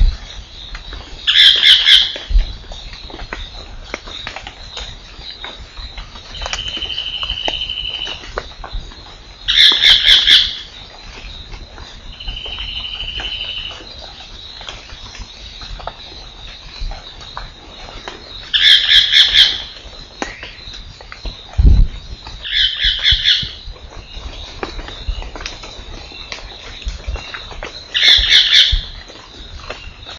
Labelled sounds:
Pernambuco Foliage-gleaner (Automolus lammi)
- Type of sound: call